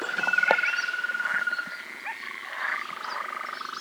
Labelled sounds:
Little Crake (Zapornia parva)
- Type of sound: alarm call, call
- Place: Rogliano, Haute-Corse, Corse, France
- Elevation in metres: 0
- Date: 2019-04-11 21:00